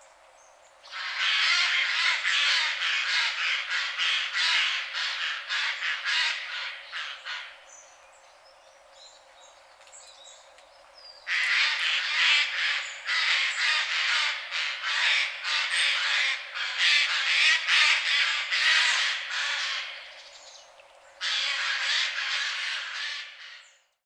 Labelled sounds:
Eurasian Jay (Garrulus glandarius)